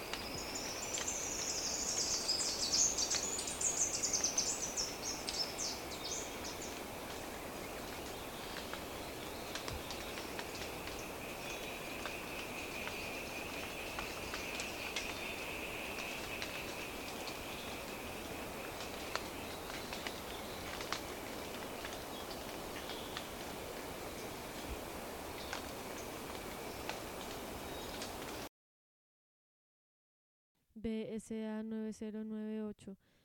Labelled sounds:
Three-striped Warbler (Basileuterus tristriatus)